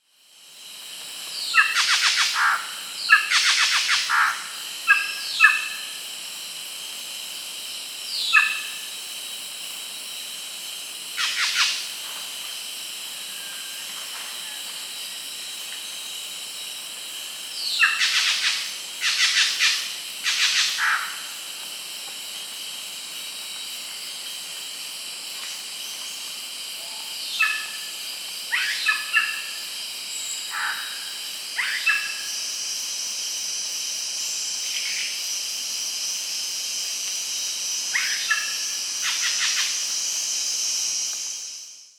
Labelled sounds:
Greater Racket-tailed Drongo (Dicrurus paradiseus)
- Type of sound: song
- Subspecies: brachyphorus
- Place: Kubah National Park, near Kuching, Sarawak, Malaysia
- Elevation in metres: 300
- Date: 2014-05-22 08:00